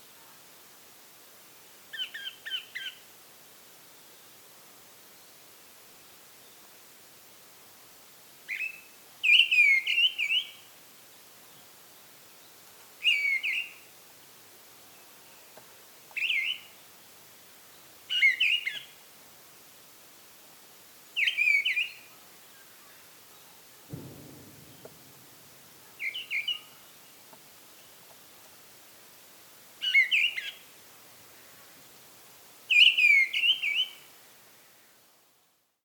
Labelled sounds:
Mistle Thrush (Turdus viscivorus)
- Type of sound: song